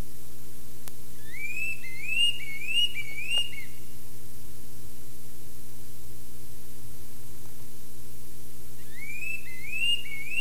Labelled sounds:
Bright-rumped Attila (Attila spadiceus)